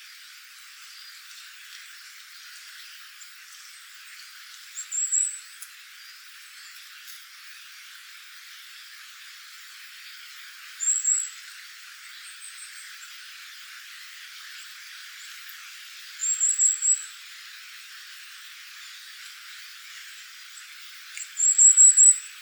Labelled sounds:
Goldcrest (Regulus regulus)
- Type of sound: call